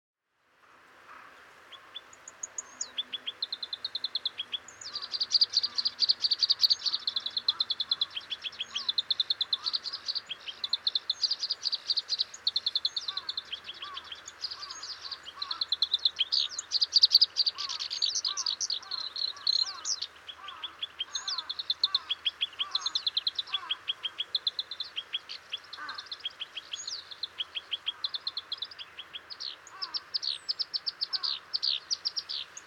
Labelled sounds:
Black-browed Reed Warbler (Acrocephalus bistrigiceps)